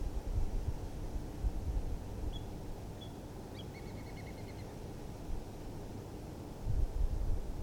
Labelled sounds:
Little Grebe (Tachybaptus ruficollis)
- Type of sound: nocturnal flight call
- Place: Marcel Paul (near Vaires-sur-Marne), Seine-et-Marne, Île-de-France, France
- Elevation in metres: 40
- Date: 2024-03-01 03:00